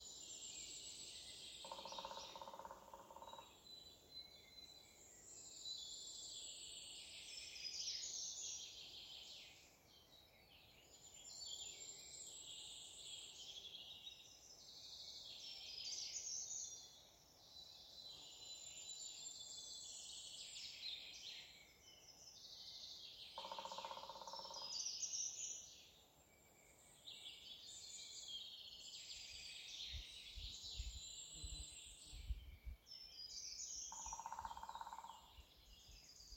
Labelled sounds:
Black Woodpecker (Dryocopus martius)
- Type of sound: drumming
- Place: Sila National Park, Province of Cosenza, Calabria, Italy
- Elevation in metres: 1600
- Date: 2022-05-21 13:43